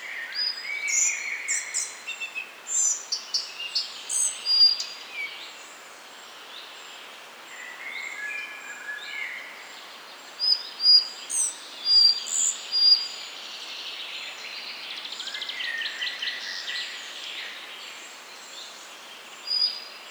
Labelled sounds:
Collared Flycatcher (Ficedula albicollis)
- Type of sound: song